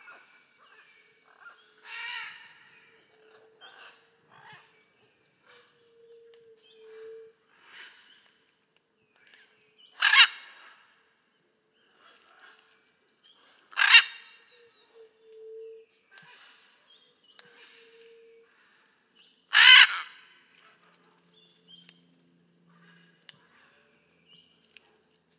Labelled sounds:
Military Macaw (Ara militaris)
- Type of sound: call